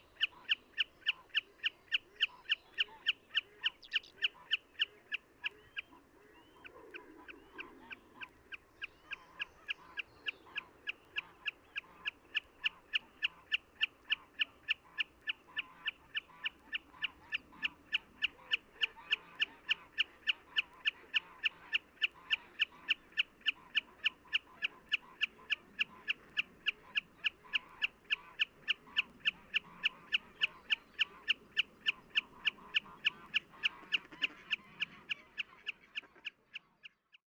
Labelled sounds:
Common Snipe (Gallinago gallinago)